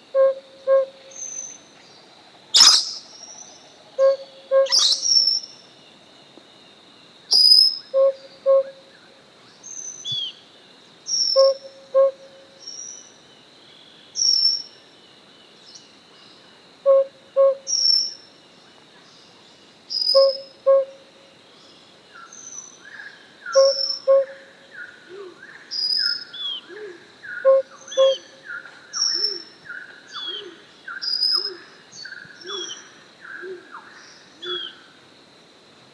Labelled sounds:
Sunda Cuckoo (Cuculus lepidus)
- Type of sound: song